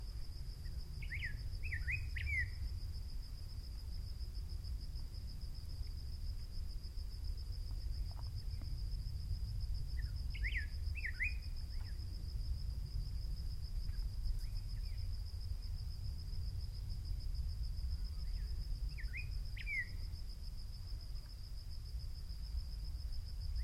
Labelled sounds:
Yellow Grosbeak (Pheucticus chrysopeplus)
- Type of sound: song
- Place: Mexico KM 17.7 near Xochipala, Xochipala - La Laguna highway, Guerrero, Mexico
- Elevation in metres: 1382
- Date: 2010-06-13 19:57